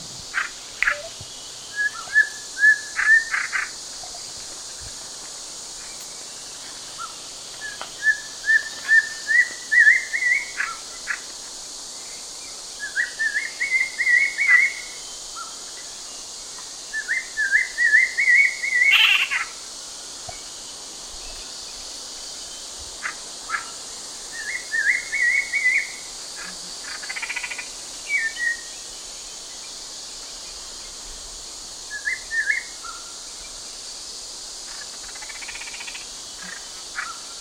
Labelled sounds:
Red-capped Robin-Chat (Cossypha natalensis)
- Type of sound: song
- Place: Amani Mountain Reserve, Tanga, Tanzania
- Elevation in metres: 1100
- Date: 2019-04-05 10:00